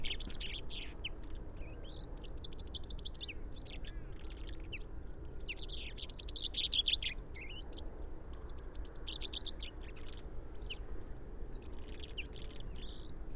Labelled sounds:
Common Chaffinch (Fringilla coelebs)
- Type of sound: call, song
- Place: Ryedale District (near West Lutton), North Yorkshire, England, United Kingdom
- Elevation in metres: 100
- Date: 2017-02-14 08:58
- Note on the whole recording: Chaffinch song and calls... not filtered ... parabolic ... background noise